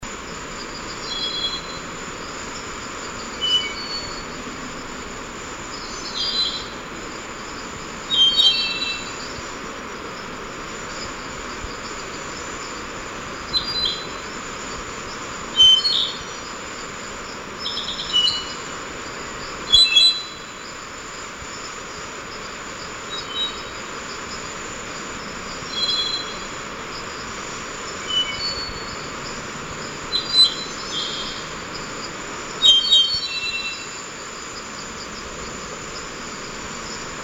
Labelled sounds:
Andean Solitaire (Myadestes ralloides)
- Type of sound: song
- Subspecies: plumbeiceps
- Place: AM Ecuador El Oro: Reserva Buenaventura 9 km WNW Piñas
- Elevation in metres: 900
- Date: 1991-04-14